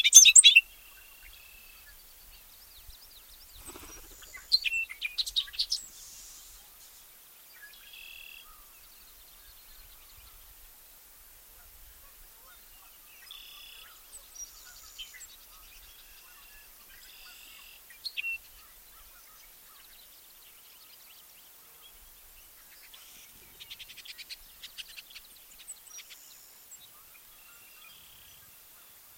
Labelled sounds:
Bobolink (Dolichonyx oryzivorus)
- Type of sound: song